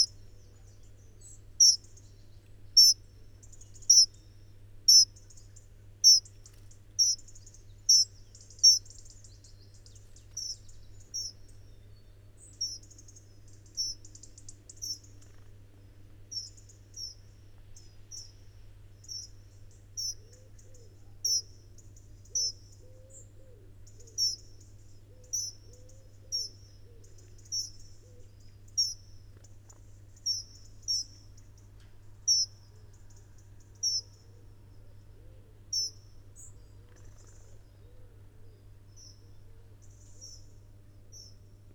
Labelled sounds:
Dunnock (Prunella modularis)
- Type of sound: call, wing beats
- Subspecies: modularis
- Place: Ryedale District, (near Helperthorpe), North Yorkshire, England, United Kingdom
- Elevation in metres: 80
- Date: 2022-09-24 06:35